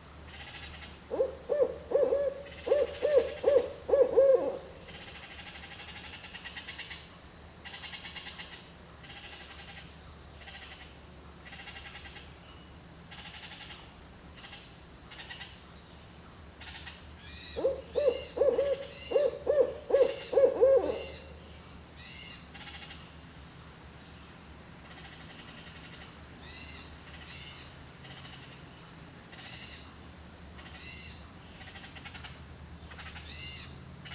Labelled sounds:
Barred Owl (Strix varia)
- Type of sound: call